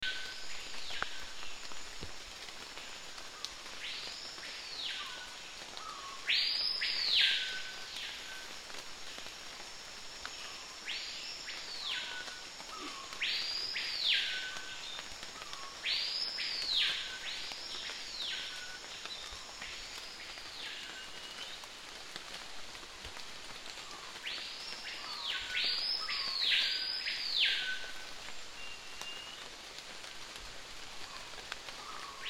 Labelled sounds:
Screaming Piha (Lipaugus vociferans)
- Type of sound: song
- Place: Pastaza, Datem del Marañón Province, Loreto, Peru
- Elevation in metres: 150
- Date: 2019-06-29 08:21
- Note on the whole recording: Recording not modified. Primary poor-soil rainforest. At least seven individuals singing, in the rain